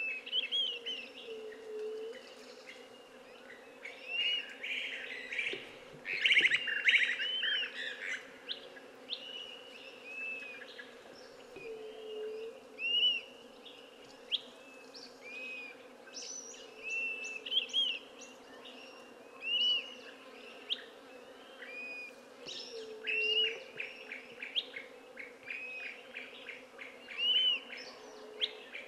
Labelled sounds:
Dusky-capped Flycatcher (Myiarchus tuberculifer)
- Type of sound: dawn song